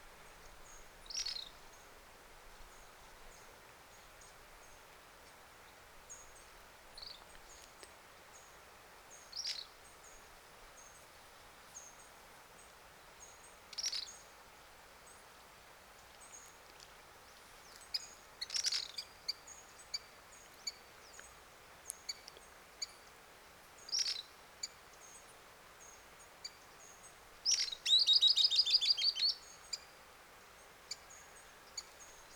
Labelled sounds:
Southern Beardless Tyrannulet (Camptostoma obsoletum)
- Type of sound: call, song
- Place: Parque Estadual da Serra do Tabuleiro, São Bonifácio, Santa Catarina, Brazil
- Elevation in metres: 900
- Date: 2016-09-07 07:57